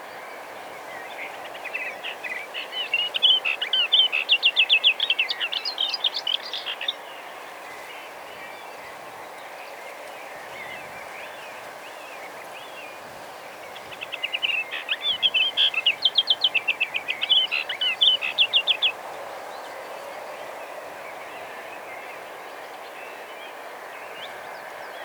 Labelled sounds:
Booted Warbler (Iduna caligata)
- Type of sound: song